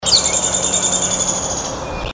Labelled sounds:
Downy Woodpecker (Dryobates pubescens)
- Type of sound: call, rattle
- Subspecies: pubescens
- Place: Cove Lake State Park, Caryville, Tenessee, United States
- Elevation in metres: 300
- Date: 2012-05-16